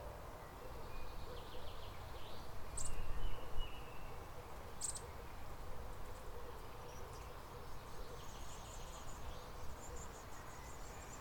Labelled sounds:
Eurasian Nuthatch (Sitta europaea)
- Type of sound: call, hatchling or nestling
- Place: Great Britain (near Camelon), Falkirk, Scotland, United Kingdom
- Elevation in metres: 30
- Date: 2022-05-30 18:30